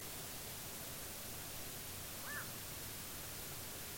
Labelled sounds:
Black-crowned Night Heron (Nycticorax nycticorax)
- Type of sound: call, flight call
- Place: Driel, Ausemsstraat (near Driel), Overbetuwe, Gelderland, Netherlands
- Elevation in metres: 10
- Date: 2020-09-21 01:30